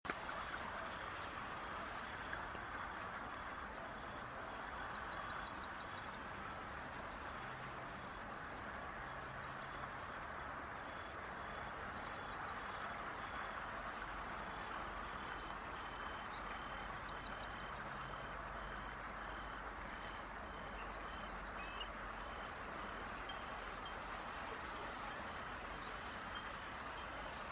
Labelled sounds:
Common Sandpiper (Actitis hypoleucos)
- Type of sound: flight call
- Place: Paul de Lagos, Lagos, Faro, Portugal
- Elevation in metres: 30
- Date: 2018-08-23 20:31